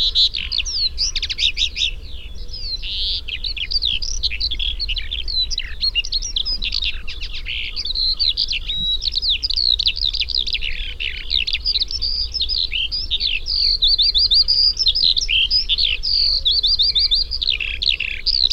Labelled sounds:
Eurasian Skylark (Alauda arvensis)
- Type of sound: song